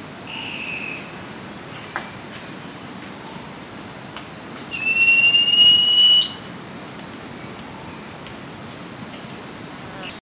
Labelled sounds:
White-masked Antbird (Pithys castaneus)
- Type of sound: song